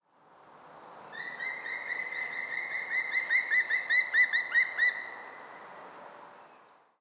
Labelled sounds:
Black Woodpecker (Dryocopus martius)
- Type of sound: song
- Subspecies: martius
- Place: Ballan-Miré, Indre-et-Loire, Centre, France
- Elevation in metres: 90
- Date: 2016-01-01 11:20
- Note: Song emitted in flight (with the mic pointing at the right direction after 3'' only). High-pass filter (1000Hz, 6dB)